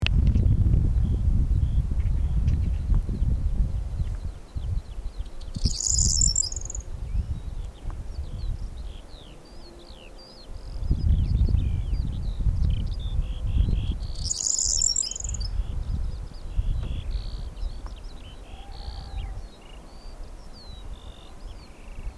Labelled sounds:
Corn Bunting (Emberiza calandra)
- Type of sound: song
- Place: Gmina Iłża (near Starosiedlice), radomski, mazowieckie, Poland
- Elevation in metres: 220
- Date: 2015-05-31 16:00